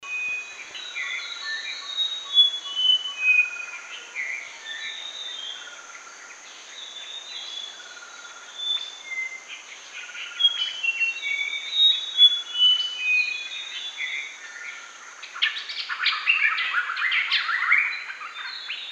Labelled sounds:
Brown-throated Wattle-eye (Platysteira cyanea)
- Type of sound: song
- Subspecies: nyansae
- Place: Zimmerman Plot, Kakamega Forest, Kenya
- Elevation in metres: 1600
- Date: 2018-11-24 13:39